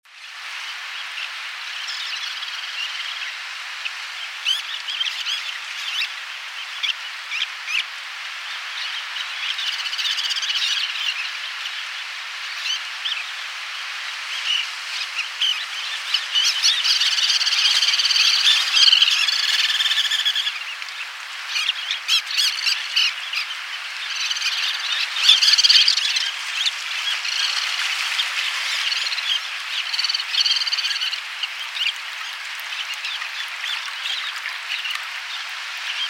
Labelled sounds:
Black Turnstone (Arenaria melanocephala)
- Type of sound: call
- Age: adult
- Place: Seaside Cove, Clatsop County, Oregon, United States
- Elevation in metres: 0
- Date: 2019-02-25 13:52